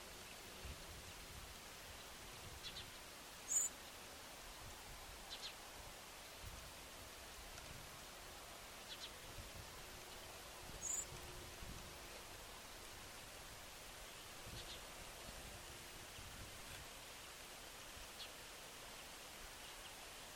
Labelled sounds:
Common Blackbird (Turdus merula)
- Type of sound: call